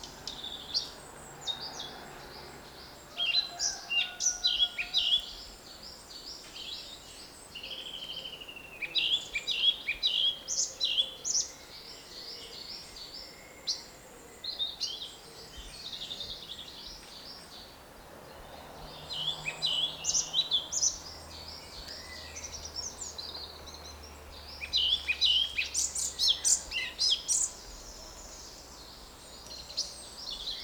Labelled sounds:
Atlas Pied Flycatcher (Ficedula speculigera)